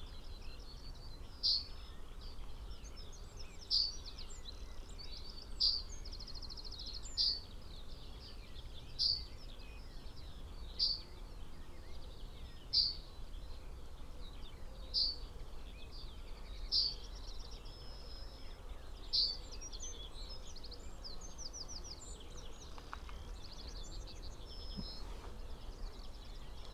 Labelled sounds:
Yellowhammer (Emberiza citrinella)
- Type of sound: call